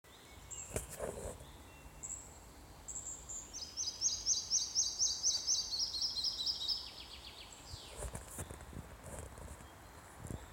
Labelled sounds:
Red-breasted Flycatcher (Ficedula parva)
- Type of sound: song
- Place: Blinde Allé (Skodsborgvej) (near Nærum), Rudersdal Municipality, Capital Region of Denmark, Denmark
- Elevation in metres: 50
- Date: 2019-06-08 11:30